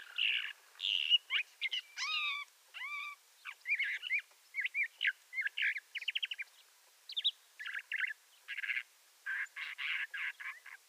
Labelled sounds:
Northern Mockingbird (Mimus polyglottos)
- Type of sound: song